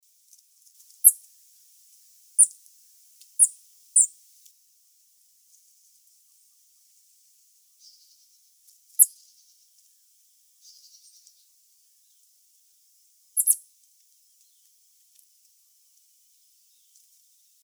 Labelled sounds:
Madagascar Yellowbrow (Crossleyia xanthophrys)
- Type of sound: call
- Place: Anjozorobe, Mananara Lodge, Madagascar
- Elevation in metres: 1300
- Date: 2012-11-17